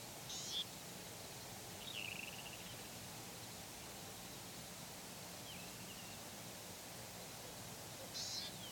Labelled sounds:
Trumpeter Finch (Bucanetes githagineus)
- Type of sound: flight call, nocturnal flight call
- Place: Province de Boulemane, Fès-Meknès, Morocco
- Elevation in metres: 950
- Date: 2020-05-19 04:00